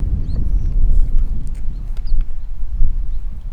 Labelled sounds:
Kittlitz's Plover (Charadrius pecuarius)
- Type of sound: call
- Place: Ivovona, Diana, Antsiranana Province, Madagascar
- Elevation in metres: 30
- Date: 2020-05-22 09:30